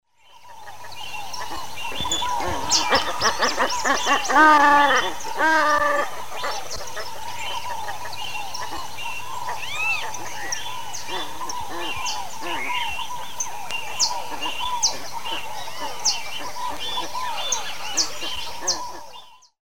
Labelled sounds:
Orinoco Goose (Neochen jubata)
- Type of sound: flight call
- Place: Apure: Hato Cedral, Venezuela
- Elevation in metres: 90